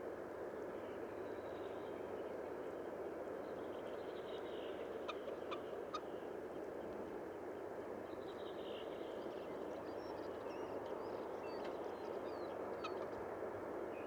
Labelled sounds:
Common Snipe (Gallinago gallinago)